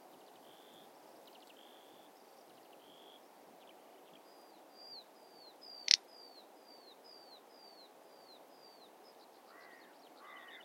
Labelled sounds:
Little Bustard (Tetrax tetrax)
- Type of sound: song